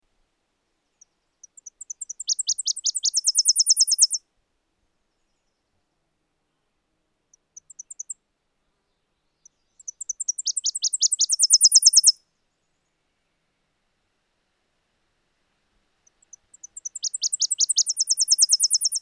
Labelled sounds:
Tennessee Warbler (Leiothlypis peregrina)
- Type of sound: song
- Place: Stony River Road, Lake Co., Minnesota, United States
- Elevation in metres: 575
- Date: 2012-06-05 14:30